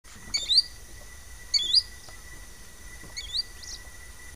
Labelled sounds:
Green Sandpiper (Tringa ochropus)
- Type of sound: flight call
- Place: brazo del este, sevilla, andalucía, Spain
- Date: 2016-09-25